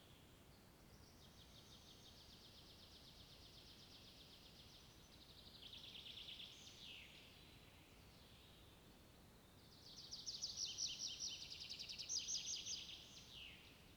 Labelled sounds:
Tree Pipit (Anthus trivialis)
- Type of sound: song